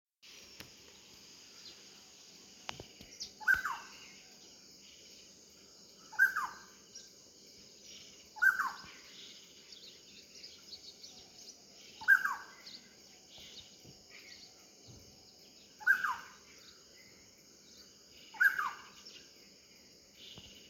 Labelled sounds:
Rusty-cheeked Scimitar Babbler (Erythrogenys erythrogenys)
- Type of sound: call
- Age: adult
- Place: Dehradun, Dehradun, Uttarakhand, India
- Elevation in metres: 636
- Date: 2020-09-06 06:00